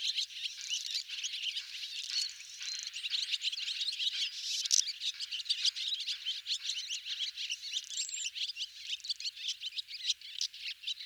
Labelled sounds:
Barn Swallow (Hirundo rustica)
- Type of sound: song